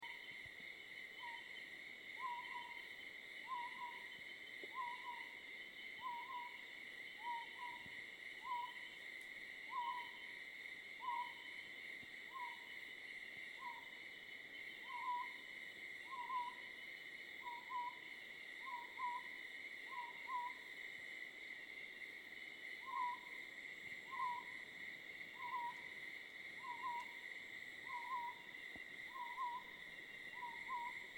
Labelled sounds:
Sao Tome Scops Owl (Otus hartlaubi)
- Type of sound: duet, song
- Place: Ribeira Porco Top E, Príncipe, Sao Tome
- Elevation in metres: 260
- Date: 2018-07-25 19:30
- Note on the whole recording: Recording not modified. Native forest. 19:30 GMT